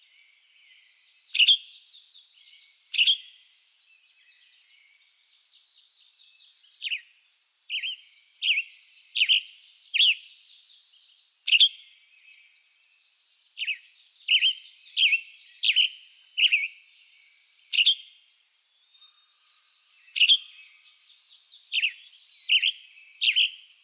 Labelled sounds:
Western Tanager (Piranga ludoviciana)
- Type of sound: dawn song